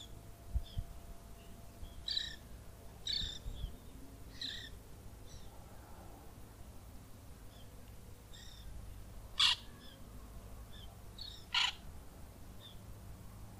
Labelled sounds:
White-winged Tern (Chlidonias leucopterus)